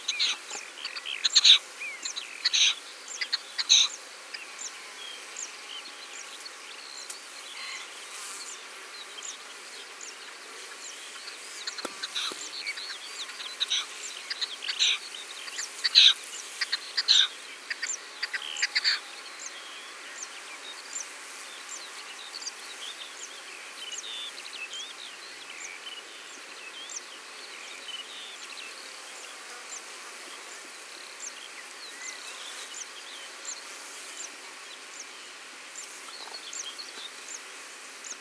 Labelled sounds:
Red-legged Partridge (Alectoris rufa)
- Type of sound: song